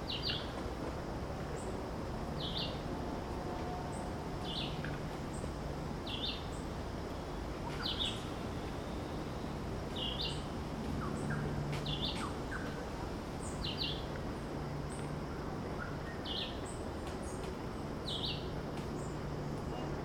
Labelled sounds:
Chivi Vireo (Vireo chivi)
- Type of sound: song